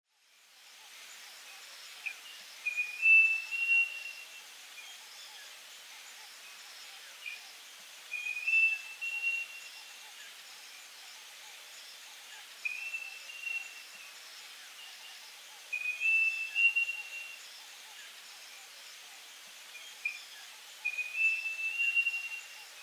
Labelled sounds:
Scaly-breasted Illadopsis (Illadopsis albipectus)
- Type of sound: song
- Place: Budongo Forest, Uganda
- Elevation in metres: 1100
- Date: 2015-03-13 07:47